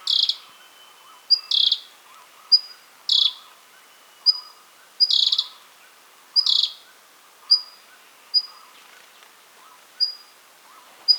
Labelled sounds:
Little Pied Flycatcher (Ficedula westermanni)